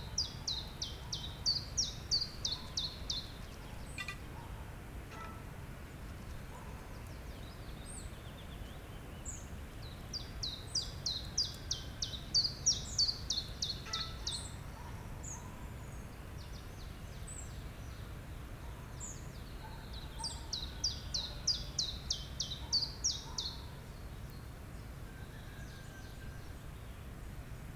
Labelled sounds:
Common Chiffchaff (Phylloscopus collybita)
- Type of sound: song